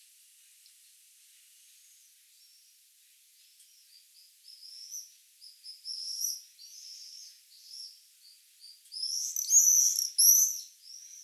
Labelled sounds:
Common Swift (Apus apus)
- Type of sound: song
- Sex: female, male
- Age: juvenile
- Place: Arnhem, Arnhem, Gelderland, Netherlands
- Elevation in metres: 40
- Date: 2016-07-17 21:41